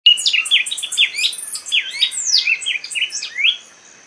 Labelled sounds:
Grey-headed Tanager (Eucometis penicillata)
- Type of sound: song
- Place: Pousada Piuval, Transpantaneira km 12, Poconé, MT, Brazil
- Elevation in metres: 120
- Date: 2017-10-18 08:53